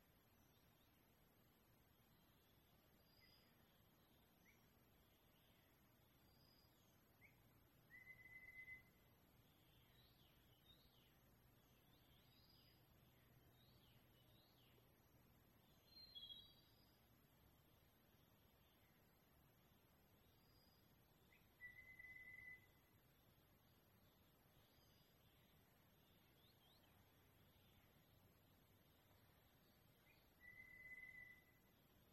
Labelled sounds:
White-tailed Robin (Myiomela leucura)
- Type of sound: song